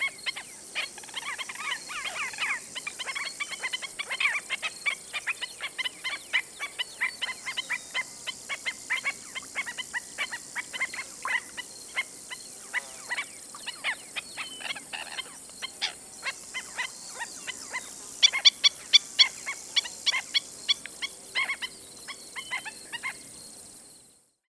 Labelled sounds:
Black-necked Stilt (Himantopus mexicanus)